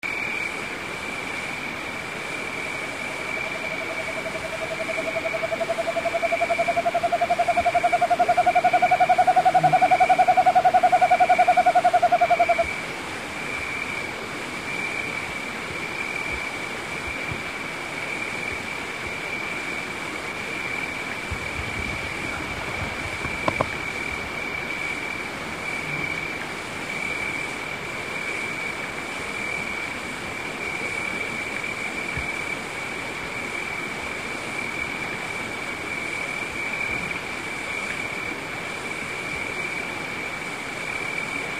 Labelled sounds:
Yungas Screech Owl (Megascops hoyi)
- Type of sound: song
- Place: Chuquisaca: 7 km N Sopachuy, Bolivia
- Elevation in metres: 2300
- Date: 1995-03-26
- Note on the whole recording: Deciduous forest admixed with Alnus and Podocarpus. Ref.: NK CXA 576-586